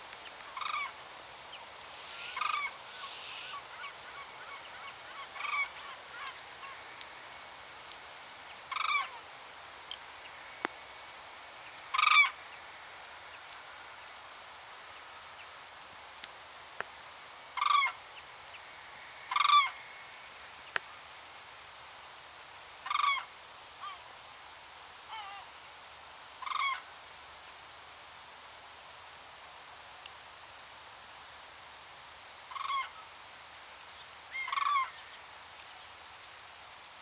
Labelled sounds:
Common Crane (Grus grus)
- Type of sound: flight call
- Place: Mala Mlaka, City of Zagreb, Croatia
- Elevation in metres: 110
- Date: 2022-11-13 12:10